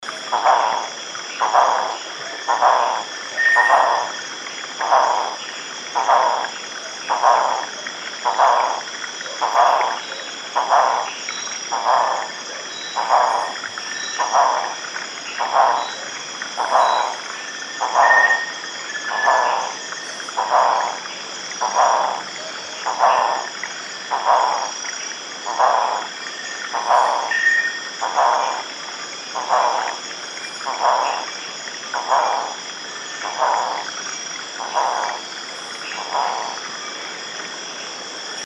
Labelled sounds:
Philippine Frogmouth (Batrachostomus septimus)
- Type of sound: call
- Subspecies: septimus
- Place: trail behind HQ, Paranas, Samar National Park, Eastern Visayas, Philippines
- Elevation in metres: 200
- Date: 2020-02-25 19:28